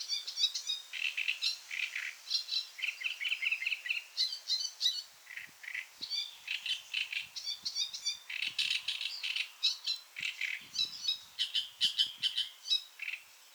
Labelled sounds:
Great Reed Warbler (Acrocephalus arundinaceus)
- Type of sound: song
- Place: Volkersdorf Abzweig Waldteiche (near Dresden), Saxony, Germany
- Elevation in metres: 190
- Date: 2022-05-22 11:51